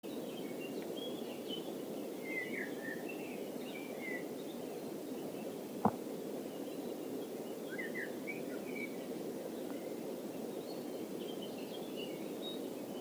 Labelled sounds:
Common Blackbird (Turdus merula)
- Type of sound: song
- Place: Augsburg, Siebentischwald, east of past Behringer Hof, Germany
- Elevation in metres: 500
- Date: 2017-06-10 04:00